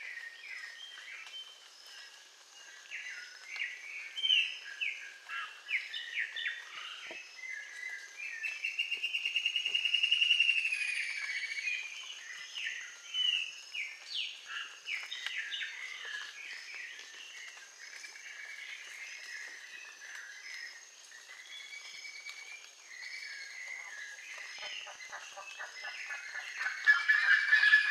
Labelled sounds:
Straight-billed Woodcreeper (Dendroplex picus)